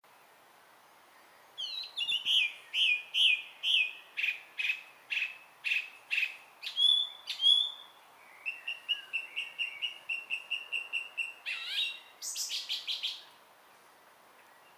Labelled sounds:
Song Thrush (Turdus philomelos)
- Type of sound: song
- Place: D, NW, LEV, Opladen. Imbacher Weg, Garten und Gartenbrachen, Germany
- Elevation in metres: 80
- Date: 2019-05-16 21:45